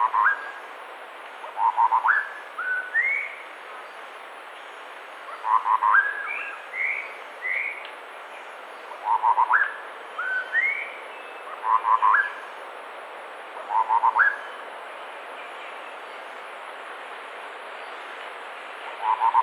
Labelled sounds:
White-browed Scimitar Babbler (Pomatorhinus schisticeps)
- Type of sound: call, duet
- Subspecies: humilis
- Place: Doi Lang West Slope, Doi Pha Hom Pok National Park, Fang, Chiang Mai, Thailand
- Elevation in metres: 1700
- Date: 2023-04-12 14:09
- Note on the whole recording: Three birds. Two are <10m away clearly seen on adjacent twigs, facing one another while taking turns vocalizing. One has a slightly higher voice than the other. While calling they would face the other, nearly touch bills, then they'd turn their heads to the side, as though considering the call quality or awaiting response from the third individual another 10 metres away unseen. They were quite intensely focused on something. Humilis subspecies has bright chestnut on the collar and along flanks